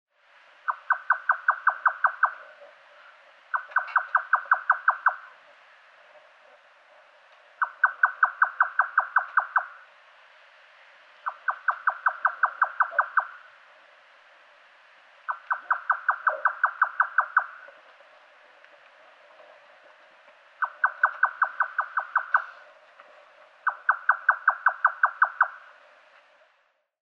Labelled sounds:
Grey Nightjar (Caprimulgus jotaka)
- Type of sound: song
- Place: Eagle Nest, Lama camp area, Arrunachal Pradesh, India
- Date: 2018-03-29 20:00